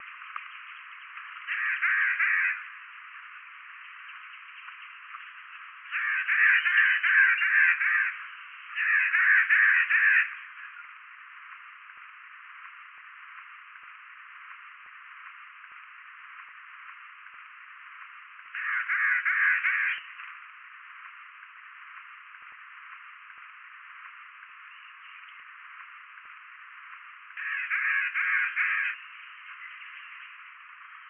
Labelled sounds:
Sickle-billed Vanga (Falculea palliata)
- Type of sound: call
- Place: Morondava, Toliara, Madagascar
- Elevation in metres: 50
- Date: 2015-11-20 11:30